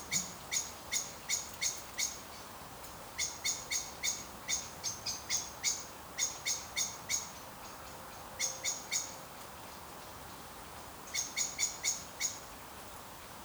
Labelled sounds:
Common Blackbird (Turdus merula)
- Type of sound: call